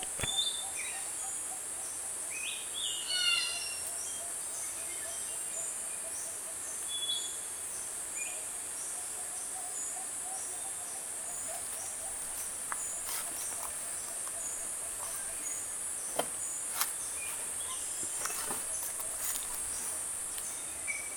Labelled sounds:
Blue-crowned Racket-tail (Prioniturus discurus)
- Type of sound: call
- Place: Sibaliw Research Station Panay, Philippines
- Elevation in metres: 700
- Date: 2018-04-27 10:30